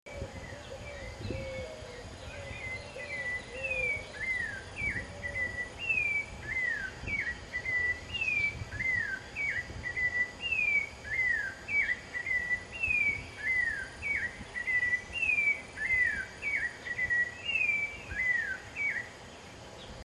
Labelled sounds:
Rufous-bellied Thrush (Turdus rufiventris)
- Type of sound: song
- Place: Minas, Uruguay
- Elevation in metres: 00
- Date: 2006-10-30 19:00